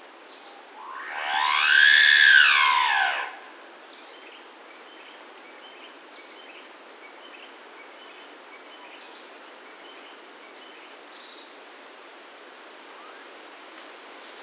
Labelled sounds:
Wattled Guan (Aburria aburri)
- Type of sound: song
- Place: Septimo Paraiso, Mindo, Pichincha, Ecuador
- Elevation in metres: 1400
- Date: 2017-09-22 14:00